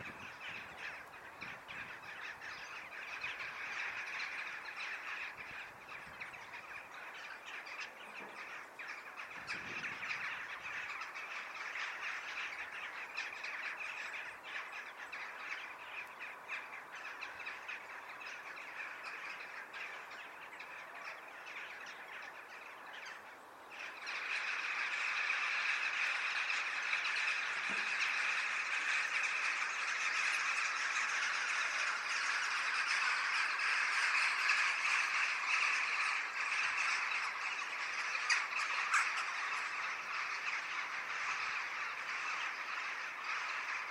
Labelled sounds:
Western Jackdaw (Coloeus monedula)